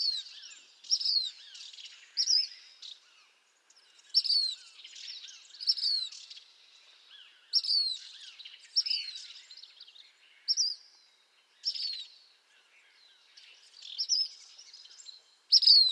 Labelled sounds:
Black Phoebe (Sayornis nigricans)
- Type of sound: song